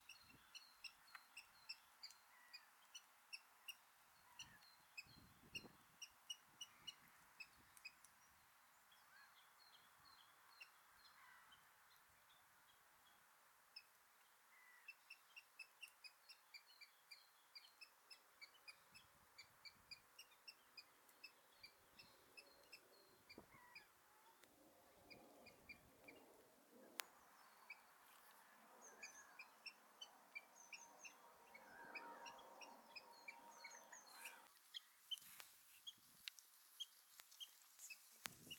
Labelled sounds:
Water Rail (Rallus aquaticus)
- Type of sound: call, pip-call
- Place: Beddington Farm, London, United Kingdom
- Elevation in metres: 30
- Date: 2021-03-07 11:00
- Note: 'Pip' calls of 2 pairs of Water Rails, one about 20 metres further apart from the other in reedbeds. Recorded using Tascam DR-05x recorder at site where they breed